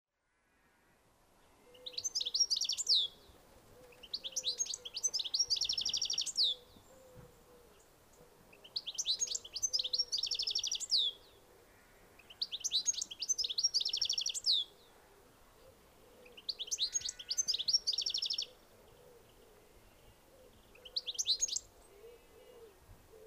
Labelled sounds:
European Goldfinch (Carduelis carduelis)
- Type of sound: song
- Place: Slapton Ley, Devon, United Kingdom
- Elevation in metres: 10
- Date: 2016-07-28 08:30